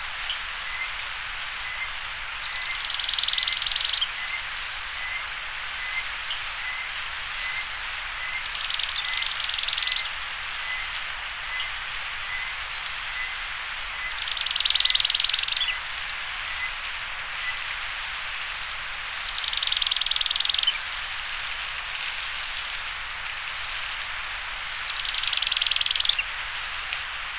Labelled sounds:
Black-throated Thistletail (Asthenes harterti)
- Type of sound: song
- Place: Coroico road, La Paz, Bolivia
- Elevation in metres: 1500
- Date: 1994-12-28 08:00
- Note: ID certainty 90%. (Archiv. tape 26 side B track 58 seq. A)